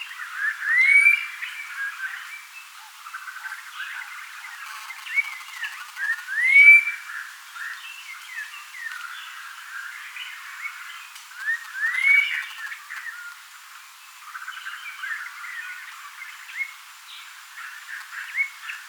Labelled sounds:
Tanzanian Illadopsis (Illadopsis distans)
- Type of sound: song